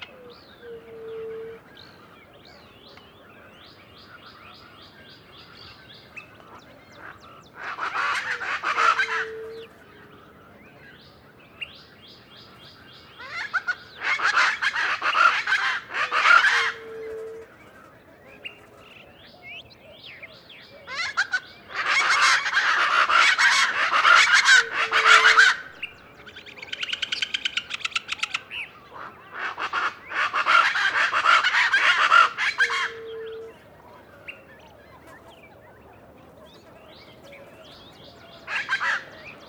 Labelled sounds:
Plain Chachalaca (Ortalis vetula)